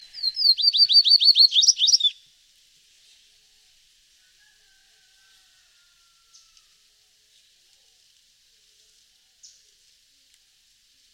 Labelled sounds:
Morelet's Seedeater (Sporophila morelleti)
- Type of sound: song
- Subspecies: mutanda
- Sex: male
- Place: Salto de Agua, Pijijiapan, Chiapas, Mexico
- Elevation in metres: 20
- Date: 2017-09-05 13:00
- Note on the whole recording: wildtronics mono amplified DR 05 male After second year